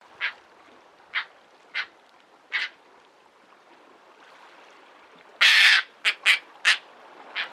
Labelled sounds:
Caspian Tern (Hydroprogne caspia)
- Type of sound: alarm call, call
- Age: adult
- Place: Whitmore Island, Exmouth Gulf, Shire of Exmouth, Western Australia, Australia
- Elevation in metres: 0
- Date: 2021-08-13 13:00
- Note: Two adult birds exhibiting territorial defence against the recordist. The recordist was swooped numerous times by the two Caspian Terns, likely due to a nearby nest (not observed). Weather very clear and warm. High-pass filter run in Audacity to remove background noise. First recording from this instance - second is XC670802